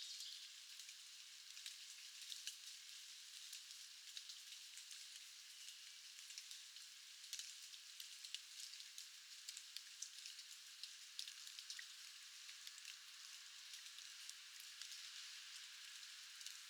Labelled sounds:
Ovenbird (Seiurus aurocapilla)
- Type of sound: song